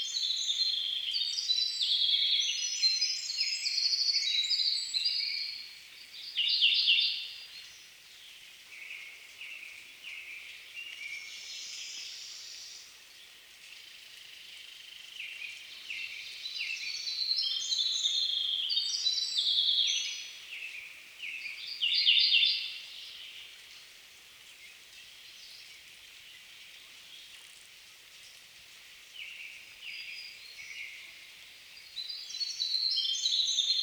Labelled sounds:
Mourning Warbler (Geothlypis philadelphia)
- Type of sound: song